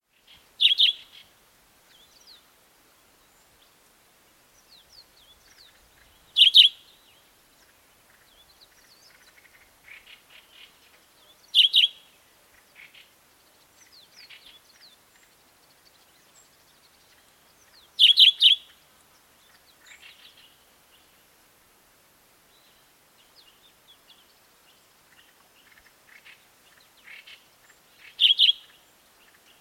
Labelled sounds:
Yellow-throated Bush Sparrow (Gymnoris superciliaris)
- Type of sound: flight call, song
- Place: Southwell, near Port Alfred, Eastern Cape, South Africa
- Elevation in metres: 260
- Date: 2021-04-28 10:05
- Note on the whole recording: Calling from near the top of a tall tree in valley bush, then flying off